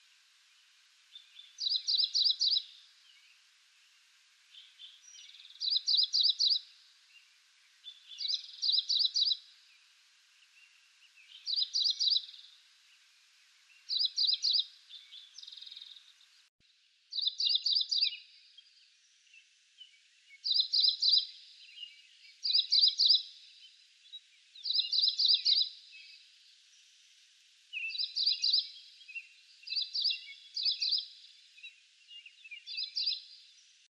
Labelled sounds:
MacGillivray's Warbler (Geothlypis tolmiei)
- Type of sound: song